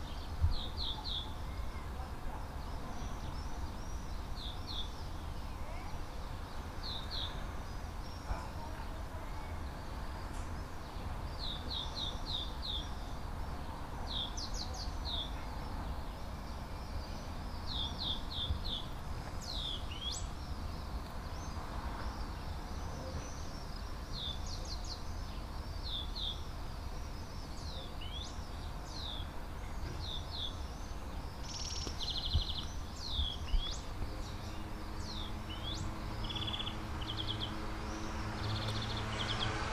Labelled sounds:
European Greenfinch (Chloris chloris)
- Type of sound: song